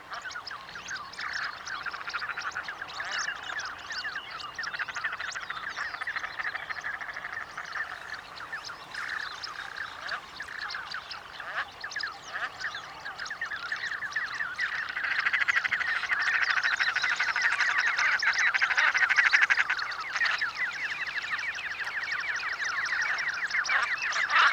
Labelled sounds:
Common Shelduck (Tadorna tadorna)
- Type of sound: song
- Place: Arrondissement d'Arles (near Arles), Bouches-du-Rhone, Provence-Alpes-Côte d'Azur, France
- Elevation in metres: 0
- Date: 2023-04-10 08:30